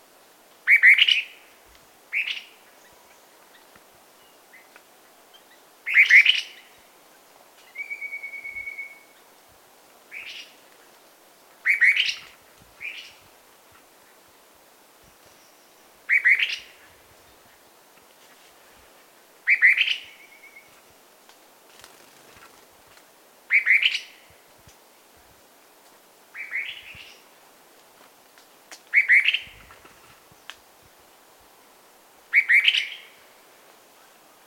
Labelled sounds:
Streak-breasted Scimitar Babbler (Pomatorhinus ruficollis)
- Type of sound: call